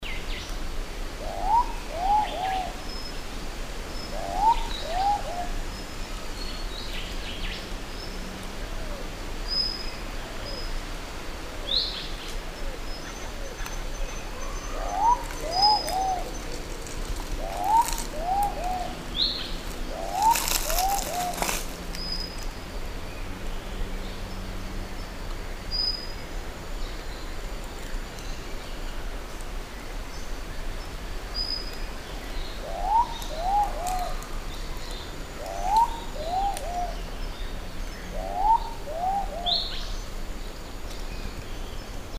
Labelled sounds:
Timor Cuckoo-Dove (Macropygia magna)
- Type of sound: song
- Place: unspecified location on Timor, Indonesia
- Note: Recorded in Timor by James Eaton July 2011